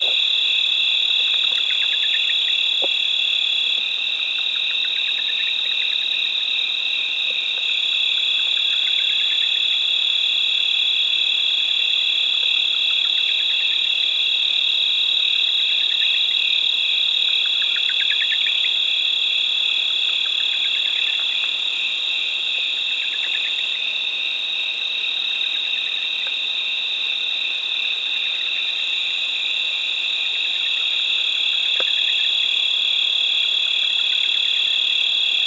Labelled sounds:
Buff-collared Nightjar (Antrostomus ridgwayi)
- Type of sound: song
- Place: Arivaca Creek, Buenos Aires NWR, Pima County, Arizona, United States
- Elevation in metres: 1100
- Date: 2015-05-29 21:00
- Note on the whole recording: High pass filter ran and amplified, documentation of two individuals counter singing (a third was also counter singing at this time but I only hear two in the recording). Volume changes as I was moving the microphone trying to document all three and see if there were any others also singing